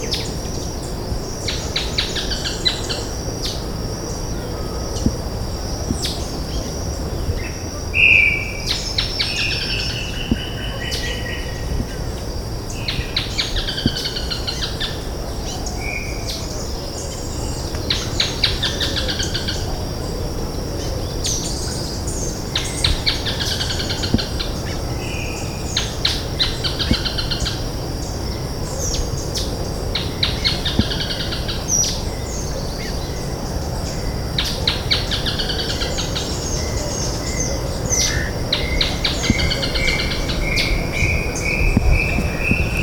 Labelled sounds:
Canebrake Groundcreeper (Clibanornis dendrocolaptoides)
- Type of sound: song
- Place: Parque Provincial Araucaria, San Pedro, Misiones, Argentina
- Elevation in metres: 550
- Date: 2019-04-04 08:00
- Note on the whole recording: Gracias Leandro Castillo por la colaboración en el resto de las especies